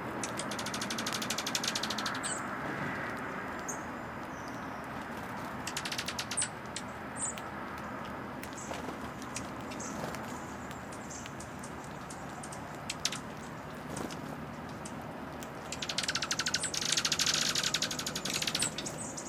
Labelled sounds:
Dark-eyed Junco (Junco hyemalis)